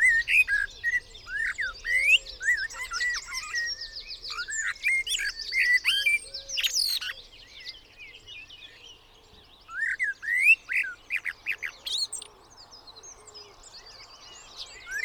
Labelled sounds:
Common Blackbird (Turdus merula)